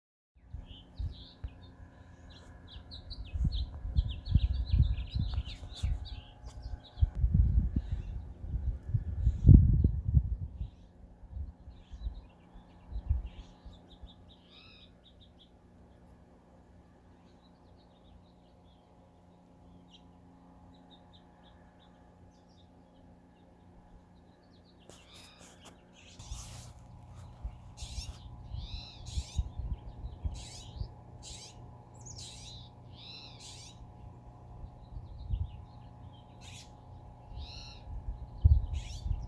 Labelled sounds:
Woodhouse's Scrub Jay (Aphelocoma woodhouseii)
- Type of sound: call
- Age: adult
- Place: Santa Fe, Santa Fe County, New Mexico, United States
- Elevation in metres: 2200
- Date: 2021-04-07 18:30
- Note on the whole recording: Recording not modified. Recording made in shrubby, damp section of otherwise dry drainage. Vegetation at time of recording was leafless deciduous shrub and tree microhabitat within pinyon-juniper vegetation type. Recording includes the squawking call of spotted towhee, contrasting with the squawking call of the jay. The first very faint jay call is at 0:08. The first towhee call is at 0:14. First easily audible jay call is at 0:27, followed immediately by towhee call. Song at start of recording is house finch